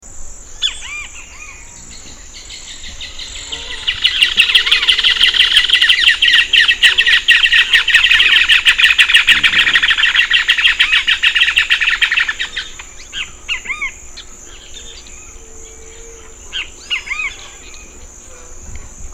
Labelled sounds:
Grey-crested Cacholote (Pseudoseisura unirufa)
- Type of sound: song
- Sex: female, male
- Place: Nossa Senhora do Livramento, Mato Grosso, Brazil
- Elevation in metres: 130
- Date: 2014-03-29 08:30